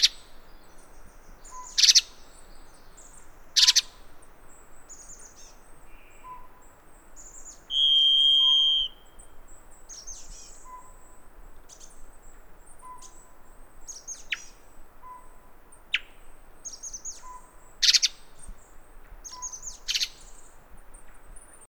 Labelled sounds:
Varied Thrush (Ixoreus naevius)
- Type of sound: call